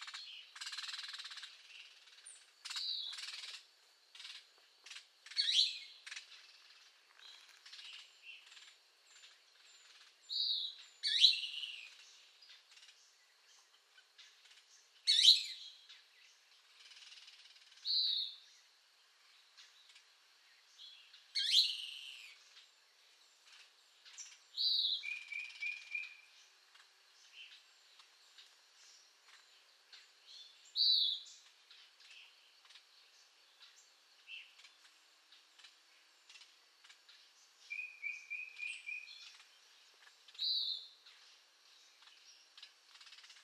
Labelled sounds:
Thick-billed Kingbird (Tyrannus crassirostris)
- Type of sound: call